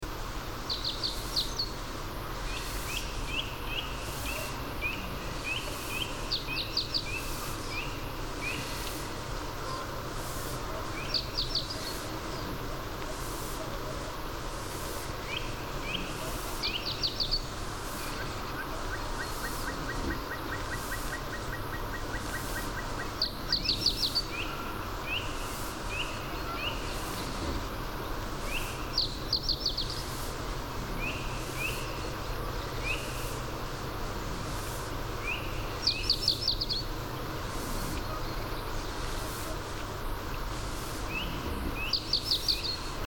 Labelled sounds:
Common Reed Bunting (Emberiza schoeniclus)
- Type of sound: song
- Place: Båtfors, Uppland, Sweden
- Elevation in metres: 0
- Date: 1992-03-21 10:45